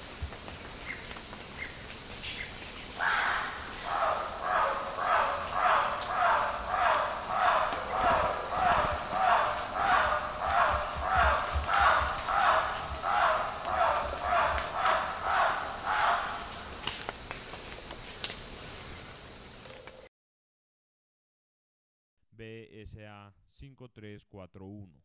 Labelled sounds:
Red-throated Caracara (Ibycter americanus)